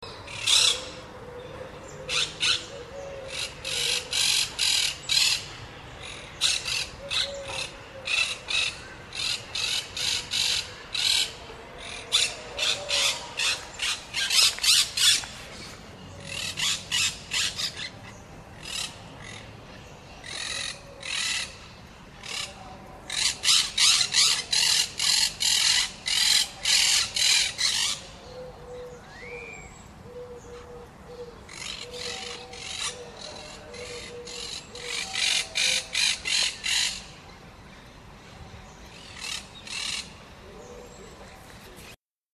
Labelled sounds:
Monk Parakeet (Myiopsitta monachus)
- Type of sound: call, flight call
- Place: Jardí Botànic de la Universitat de València, Comunidad Valenciana, Spain
- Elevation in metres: 20
- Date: 2019-06-21 20:30